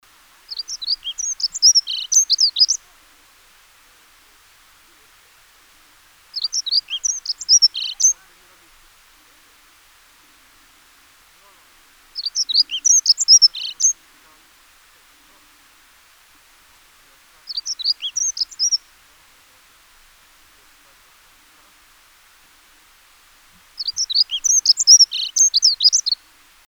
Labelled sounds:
Dunnock (Prunella modularis)
- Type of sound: song
- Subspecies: modularis
- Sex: male
- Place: Karpacz, jeleniogórski, Dolnoslaskie, Poland
- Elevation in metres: 1500
- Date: 2011-05-05 10:20
- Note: Highest altitude singing male in highest elevated Mountain Pine (Pinus mugo) shrubs (above tree zone) in which is dominating bird/ commonest bird (to beginning XIX ct. only known breding habitat in Poland)